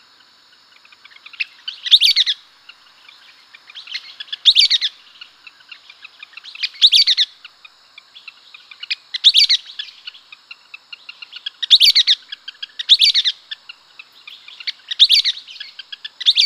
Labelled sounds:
Western Kingbird (Tyrannus verticalis)
- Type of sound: dawn song